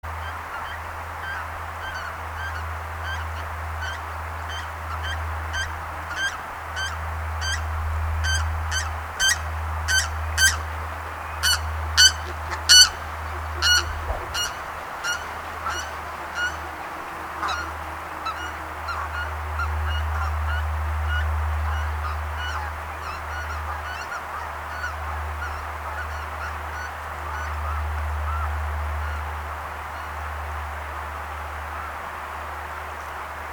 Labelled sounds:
Lesser White-fronted Goose (Anser erythropus)
- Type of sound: alarm call, flight call
- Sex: female, male
- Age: adult
- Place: Momskiy Natsional'nyy Ulus, Sakha Republic, Russian Federation
- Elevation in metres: 460
- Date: 2021-06-11 21:30
- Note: Territory of nesting